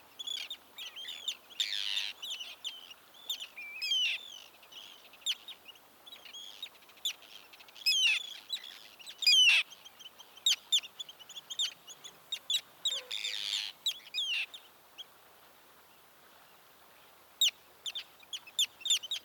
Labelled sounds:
Arctic Tern (Sterna paradisaea)